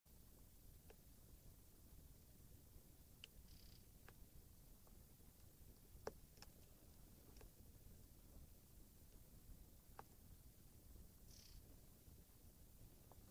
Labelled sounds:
Moltoni's Warbler (Curruca subalpina)
- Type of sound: call
- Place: Ersa, Haute-Corse, Corsica, France
- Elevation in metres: 380
- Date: 2011-08-01 09:00